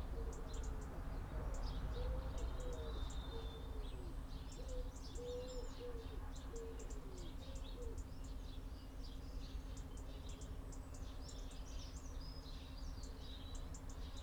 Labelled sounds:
Dunnock (Prunella modularis)
- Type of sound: song